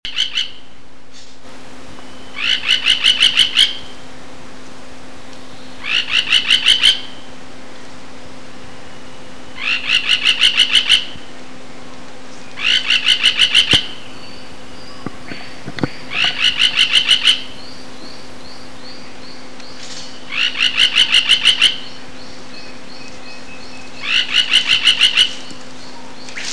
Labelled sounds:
Para Foliage-gleaner (Automolus paraensis)
- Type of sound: Song
- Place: Águas Claras road, Serra dos Carajás, PA, Brazil
- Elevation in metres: 400